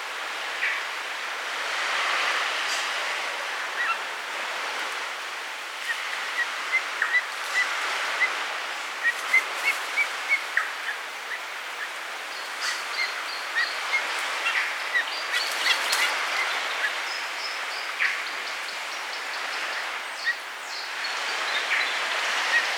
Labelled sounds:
Tui (Prosthemadera novaeseelandiae)